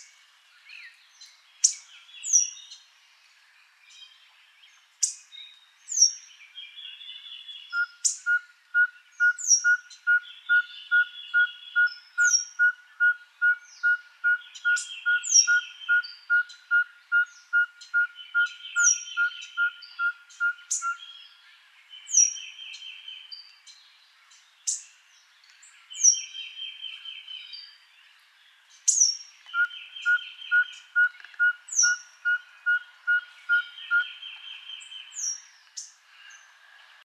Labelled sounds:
Colima Pygmy Owl (Glaucidium palmarum)
- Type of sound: song